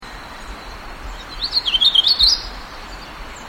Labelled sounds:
Brown-capped Vireo (Vireo leucophrys)
- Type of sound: song
- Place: Zongo Valley, La Paz, Bolivia
- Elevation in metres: 2000
- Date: 1997-10-13 7:57
- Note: At 2030 m